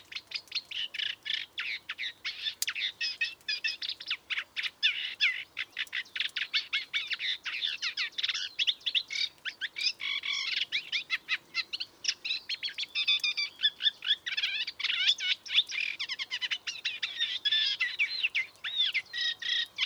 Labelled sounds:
Eurasian Reed Warbler (Acrocephalus scirpaceus)
- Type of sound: song